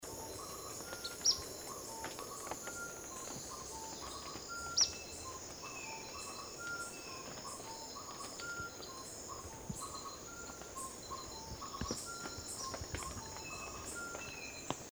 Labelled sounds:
Ornate Flycatcher (Myiotriccus ornatus)
- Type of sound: call
- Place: 20km NNE Pedro Vicente Maldonado, Imbabura, Ecuador
- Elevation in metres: 500
- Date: 1997-07-14 07:30
- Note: Natural calls of unseen birds, about 5-6m up in vines along tree trunk